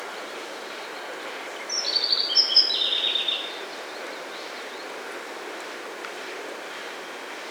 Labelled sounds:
Taiga Flycatcher (Ficedula albicilla)
- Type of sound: song
- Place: Murino, Slyudyansky District, Irkutskaya oblast', Russian Federation
- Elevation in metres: 460
- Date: 2019-06-19 14:00